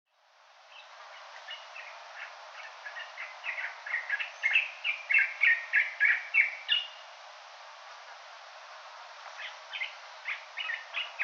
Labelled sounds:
Yellow-whiskered Greenbul (Eurillas latirostris)
- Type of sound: song
- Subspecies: latirostris
- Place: Gwassi Hills, Kenya
- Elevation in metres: 2060
- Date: 2014-11-02 17:15
- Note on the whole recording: Typical song